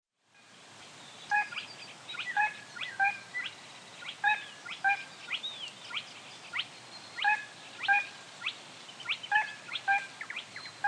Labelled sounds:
Little Crake (Zapornia parva)
- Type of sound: song
- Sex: male
- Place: Hjälstaviken, Uppland, Sweden
- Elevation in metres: 0
- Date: 2013-05-27 23:15
- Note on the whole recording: Different bird than on XC135338 - XC135340 (though featuring in the background there); same bird on XC135341 - XC135342. Here without any (complete) accelerations: it sang like this non-stop for over an hour